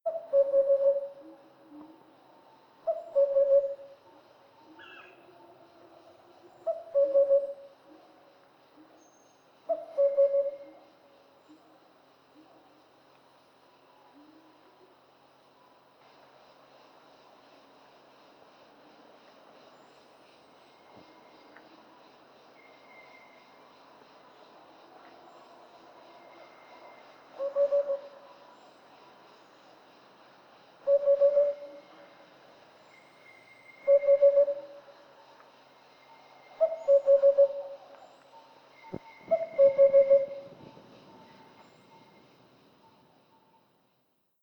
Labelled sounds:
Sunda Cuckoo (Cuculus lepidus)
- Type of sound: song
- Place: Fraser's Hill, Pahang, Malaysia
- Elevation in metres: 1340
- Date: 1988-02-17 09:00